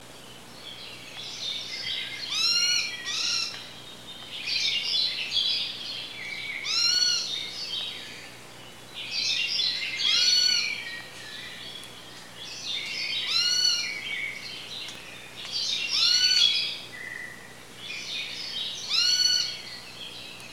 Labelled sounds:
Black-headed Nightingale-Thrush (Catharus mexicanus)
- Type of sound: call
- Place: Rancho El Cielo, Tamaulipas, Mexico
- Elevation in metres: 1000
- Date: 2000-06-04 14:00
- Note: ID certainty 100%. (Archiv. tape 103 side B track 24 seq. A)